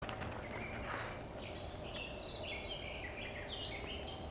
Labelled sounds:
Eurasian Treecreeper (Certhia familiaris)
- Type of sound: call
- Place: Zvenigovsky District, Mari El Republic, Russian Federation
- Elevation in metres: 60
- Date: 2018-06-24 10:00